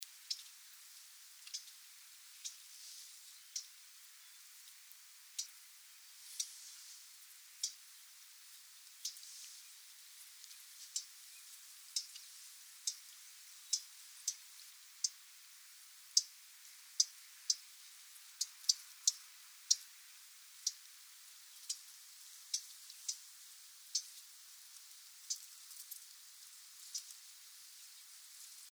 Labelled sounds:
Moustached Warbler (Acrocephalus melanopogon)
- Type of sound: call, flight call
- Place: Deveci Liman, Azerbaijan
- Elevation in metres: -30
- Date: 2022-02-28 16:30